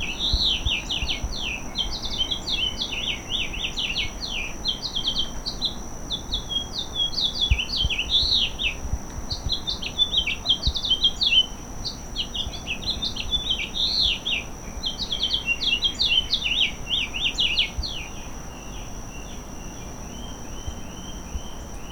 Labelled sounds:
House Finch (Haemorhous mexicanus)
- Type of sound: song